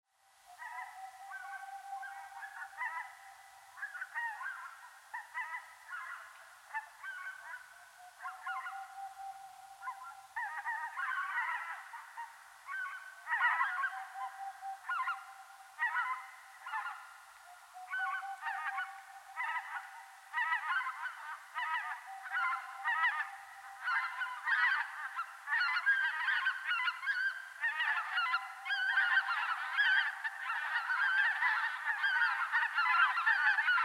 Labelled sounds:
Greater White-fronted Goose (Anser albifrons)
- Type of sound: flight call, nocturnal flight call
- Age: adult
- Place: Gmina Augustów (near Augustów), Augustów County, Podlaskie Voivodeship, Poland
- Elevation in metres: 120
- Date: 2023-12-14 19:00